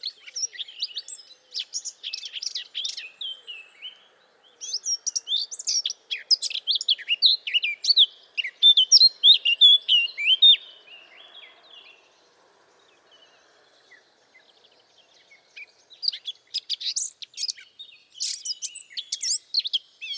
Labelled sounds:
Eurasian Blackcap (Sylvia atricapilla)
- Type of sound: song